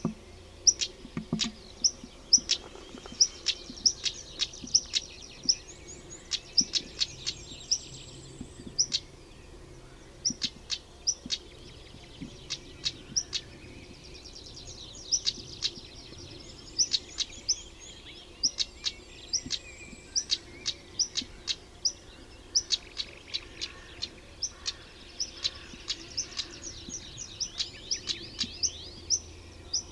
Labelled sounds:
African Stonechat (Saxicola torquatus)
- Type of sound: call
- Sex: male
- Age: adult
- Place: Arrondissement de Mont-de-Marsan (near Arx), Landes, Nouvelle-Aquitaine, France
- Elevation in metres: 140
- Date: 2022-04-28 10:00